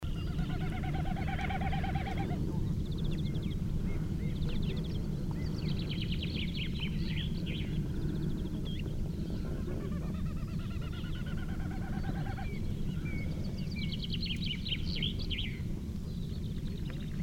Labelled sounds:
Wilson's Snipe (Gallinago delicata)
- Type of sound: song
- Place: Tierp Municipality, Uppsala län, Sweden
- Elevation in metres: 60
- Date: 2019-04-15 08:00